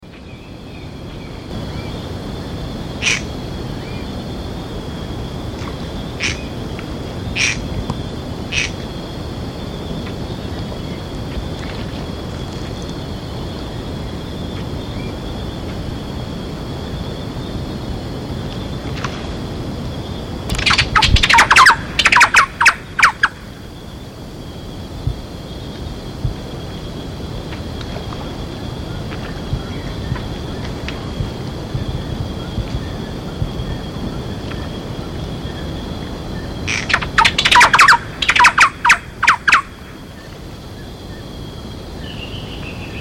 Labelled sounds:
Thrush-like Wren (Campylorhynchus turdinus)
- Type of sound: call, song
- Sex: female, male
- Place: Rio Salobra, Miranda, Mato Grosso do Sul State, Brazil
- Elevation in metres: 120
- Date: 1992-08-09 10:00
- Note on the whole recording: four individulas call and singing near the river